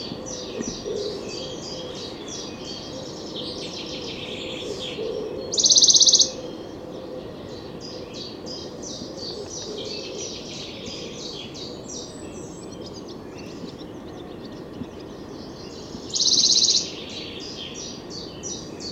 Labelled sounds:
Western Bonelli's Warbler (Phylloscopus bonelli)
- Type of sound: song
- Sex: male
- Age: adult
- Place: Arrondissement de Rochefort (near La Tremblade), Charente-Maritime, Nouvelle-Aquitaine, France
- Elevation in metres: 10
- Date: 2023-04-29 08:00